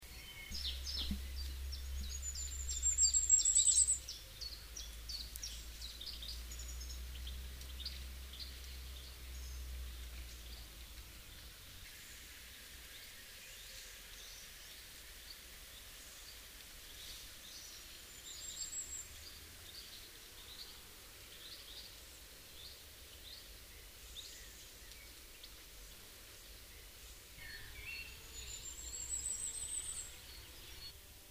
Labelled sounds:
Common Firecrest (Regulus ignicapilla)
- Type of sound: song
- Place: Tuczno, Poland
- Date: 2008-06-06 9:00